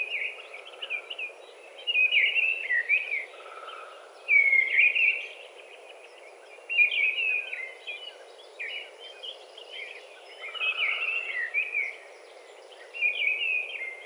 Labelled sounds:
Mistle Thrush (Turdus viscivorus)
- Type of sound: song